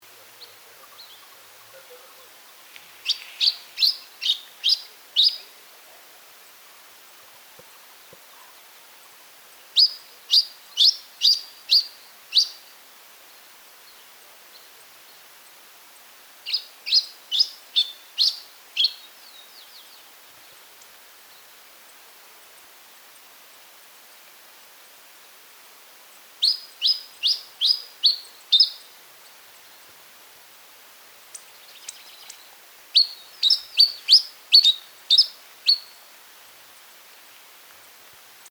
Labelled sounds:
Grey-hooded Sierra Finch (Phrygilus gayi)
- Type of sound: song
- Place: Estacion Biologica Juan Mazar Barnett, Lago Buenos Aires, Santa Cruz, Argentina
- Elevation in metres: 700
- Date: 2018-01-06 09:00
- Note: About 30ft away